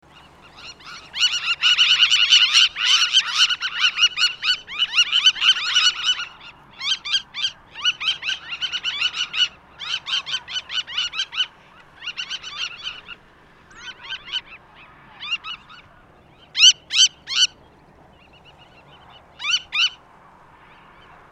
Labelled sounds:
Spot-breasted Lapwing (Vanellus melanocephalus)
- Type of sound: call
- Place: Dinsho wetlands, Ethiopia
- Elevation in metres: 3000
- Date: 2014-12-30 15:45
- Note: calls from a flock of fifteen or so birds flushing off a recently tilled agricultural field near the wetlands